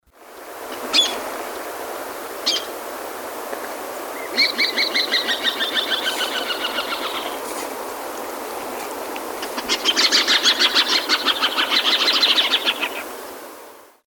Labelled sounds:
Ecuadorian Rail (Rallus aequatorialis)
- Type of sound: call, song
- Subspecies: aequatorialis
- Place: Cotopaxi: Hacienda Yanahurco, Ecuador
- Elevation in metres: 3600